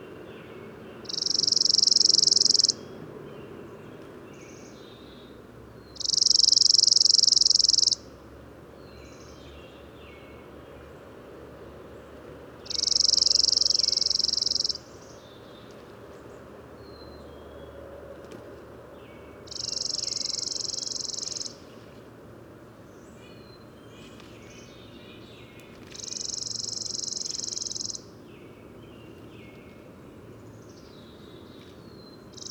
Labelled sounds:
Chipping Sparrow (Spizella passerina)
- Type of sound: song
- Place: near w41 and Collingwood, British Columbia, Canada
- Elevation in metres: 60
- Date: 2019-05-12 05:30